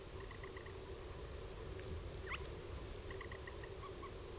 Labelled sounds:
Spotted Crake (Porzana porzana)
- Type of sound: flight call, nocturnal flight call
- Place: Tjele, Viborg Municipality, Central Denmark Region, Denmark
- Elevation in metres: 10
- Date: 2024-04-09 00:30